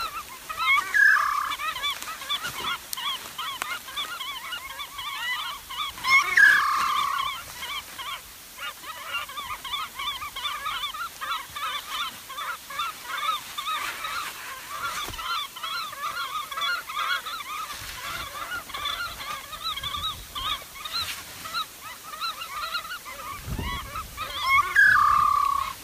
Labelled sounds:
Hooded Grebe (Podiceps gallardoi)
- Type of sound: song